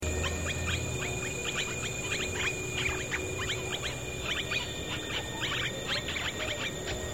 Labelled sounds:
Russet-backed Oropendola (Psarocolius angustifrons)
- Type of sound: flight call
- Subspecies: alfredi
- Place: Rurrenabaque, Beni, Bolivia
- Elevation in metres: 200
- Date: 1996-10-04 18:22
- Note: A group of 14-18, flying to roost